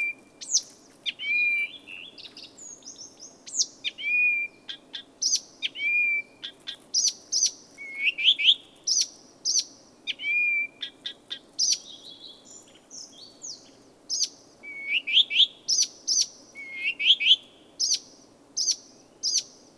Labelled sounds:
Blyth's Reed Warbler (Acrocephalus dumetorum)